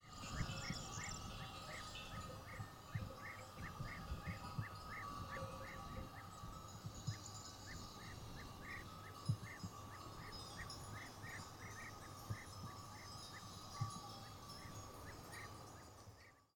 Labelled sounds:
European Bee-eater (Merops apiaster)
- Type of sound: flight call
- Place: Alvega (near Abrantes), Abrantes, Santarém, Portugal
- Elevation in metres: 30
- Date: 2021-03-30 18:00